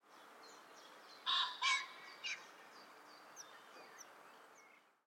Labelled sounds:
Common Pheasant (Phasianus colchicus)
- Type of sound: song
- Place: Kudowa-Zdrój, kłodzki, Województwo dolnośląskie, Poland
- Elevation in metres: 360
- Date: 2023-03-30 11:50